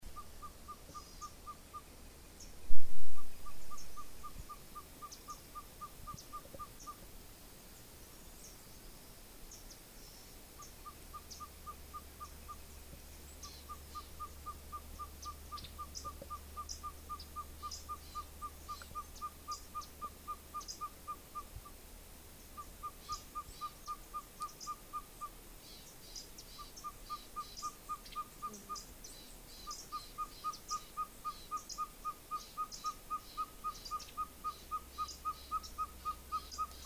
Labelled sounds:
Ferruginous Pygmy Owl (Glaucidium brasilianum)
- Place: Camarones. Santuario Flamencos. Guajira, Colombia
- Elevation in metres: 10
- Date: 2011-01-19 11:15